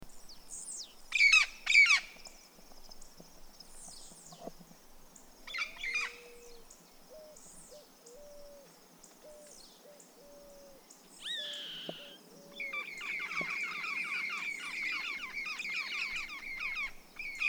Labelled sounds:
Yellow-faced Parrot (Alipiopsitta xanthops)
- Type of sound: call
- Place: Três Lagoas, Mato Grosso do Sul, Brazil
- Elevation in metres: 320
- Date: 2011-07-24 07:00
- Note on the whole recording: FNJV 29597 - Casa da Floresta